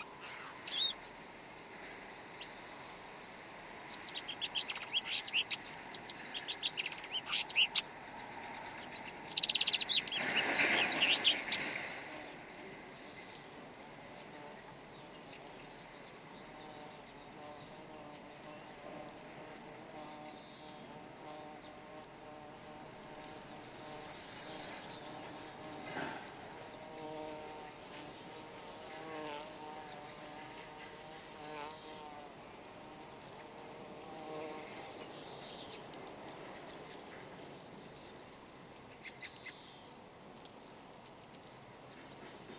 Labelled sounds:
Red-backed Shrike (Lanius collurio)